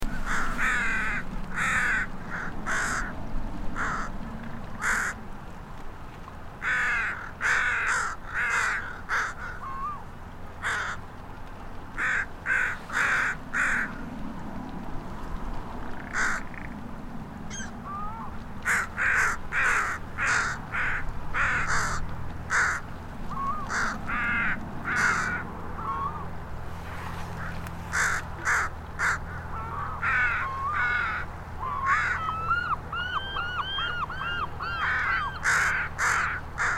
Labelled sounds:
American Crow (Corvus brachyrhynchos)
- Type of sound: call
- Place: Patricia Bay, North Saanich, Vancouver Island, BC, Canada
- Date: 2013-03-02 11:47